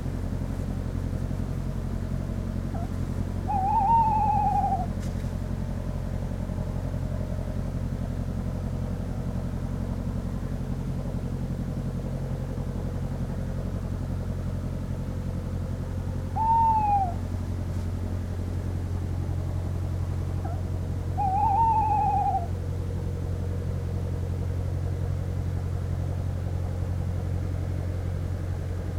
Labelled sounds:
Tawny Owl (Strix aluco)
- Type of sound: song